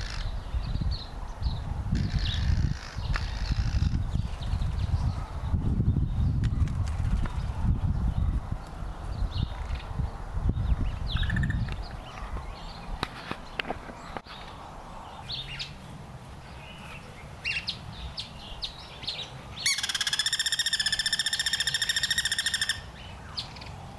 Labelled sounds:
Crested Barbet (Trachyphonus vaillantii)